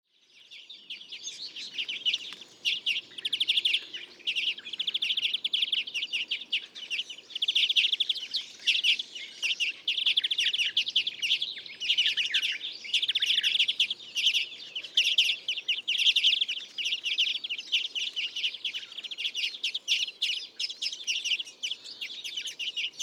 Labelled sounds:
European Greenfinch (Chloris chloris)
- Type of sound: begging call
- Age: juvenile
- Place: Källedalen, Fröstorp, Tibro, Västergötland, Sweden
- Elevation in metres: 140
- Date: 2015-05-29 14:25